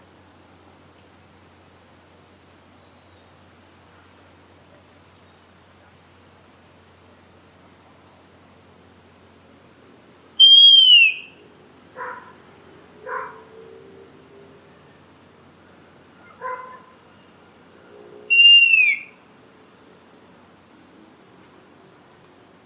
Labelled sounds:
Striped Owl (Asio clamator)